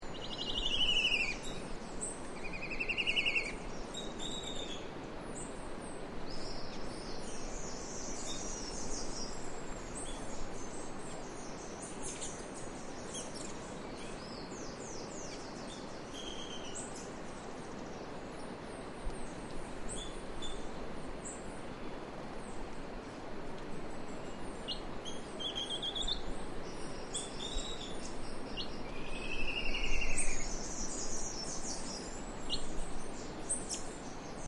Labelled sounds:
Spotted Woodcreeper (Xiphorhynchus erythropygius)
- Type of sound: song
- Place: Mindo, Pichincha, Ecuador
- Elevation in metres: 1200
- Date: 2011-04-18 06:35
- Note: ~ 8m away, up an emergent secondary growth tree near road